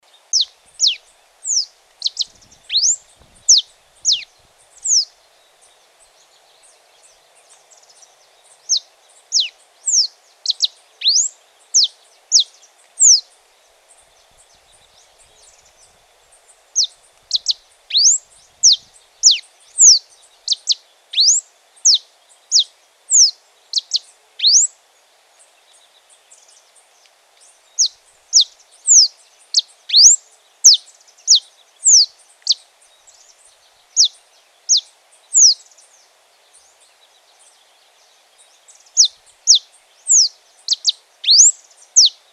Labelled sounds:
Ringed Warbling Finch (Microspingus torquatus)
- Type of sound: flight call, song
- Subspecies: torquatus
- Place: Cotacajes, Ayopaya, Cochabamba Department, Bolivia
- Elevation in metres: 2200
- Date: 2000-02-23 06:30